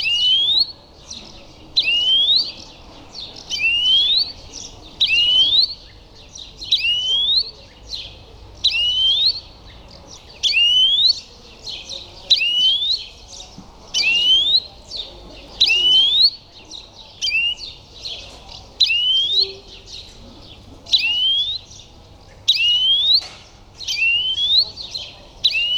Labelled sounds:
European Greenfinch (Chloris chloris)
- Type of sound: call